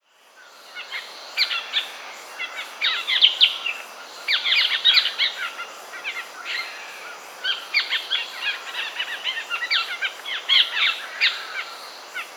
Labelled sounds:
Black Bulbul (Hypsipetes leucocephalus)
- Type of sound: call
- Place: Kalsee Eco-Lodge, Annapurna, Pokhara, Nepal
- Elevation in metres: 1900
- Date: 2023-10-30 07:47